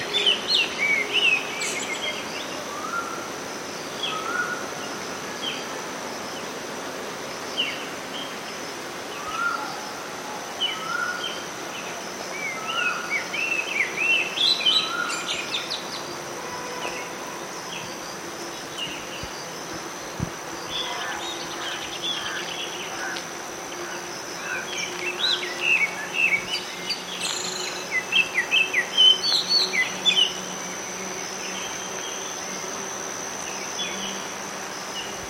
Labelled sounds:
Indian Blackbird (Turdus simillimus)
- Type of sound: song
- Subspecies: nigropileus
- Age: adult
- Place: Lonavla, Pune, Maharashtra, India
- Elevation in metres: 600
- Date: 2011-07-02 16:30